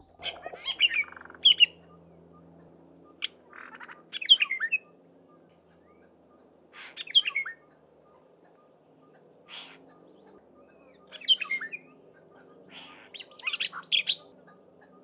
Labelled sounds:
Black-bellied Starling (Notopholia corusca)
- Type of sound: imitation, song
- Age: adult
- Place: Ndlambe Local Municipality (near Seafield), Western District, Eastern Cape, South Africa
- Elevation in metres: 70
- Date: 2021-02-19 09:30
- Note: Starling heard singing and throwing in some quick mimicry from a wooded valley overlooking a small stream in mid summer